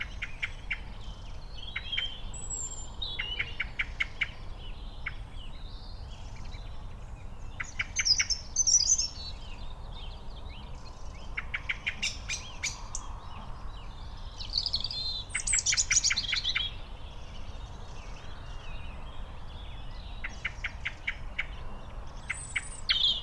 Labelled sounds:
European Robin (Erithacus rubecula)
- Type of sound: song
- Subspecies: melophilus
- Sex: male
- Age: adult
- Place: Ryedale District, (near Helperthorpe), North Yorkshire, England, United Kingdom
- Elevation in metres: 80
- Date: 2020-02-14 07:02
- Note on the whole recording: Robin song ... SASS to Zoom H5 ... not filtered ... background noise ... taken from extended recording